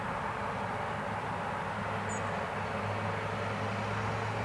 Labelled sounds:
European Robin (Erithacus rubecula)
- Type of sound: nocturnal flight call
- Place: Arturo Soria - Añastro, Madrid, Comunidad de Madrid, Spain
- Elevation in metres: 700
- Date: 2020-10-13 05:30
- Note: Nocturnal flight call